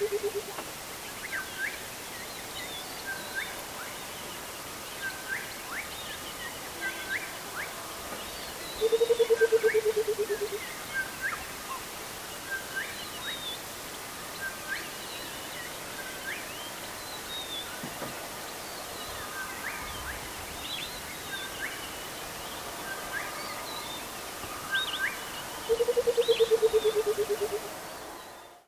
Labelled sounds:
Burchell's Coucal (Centropus burchellii)
- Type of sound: song